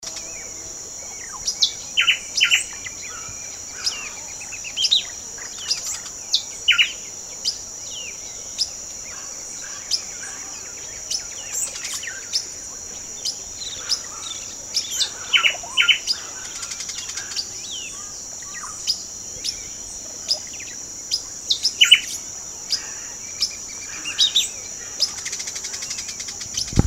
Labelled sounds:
Buff-breasted Wren (Cantorchilus leucotis)
- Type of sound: call, song
- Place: San Lorenzo, Loreto, Peru
- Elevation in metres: 160
- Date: 2013-06-10 07:00